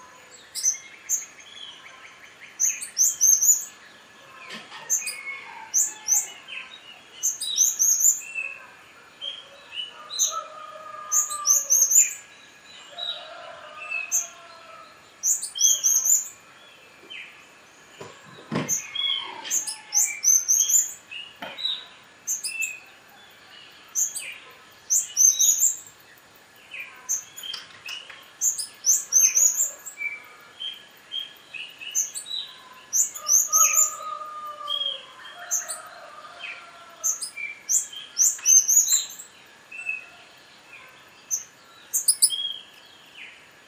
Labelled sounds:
Crowned Slaty Flycatcher (Griseotyrannus aurantioatrocristatus)
- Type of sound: song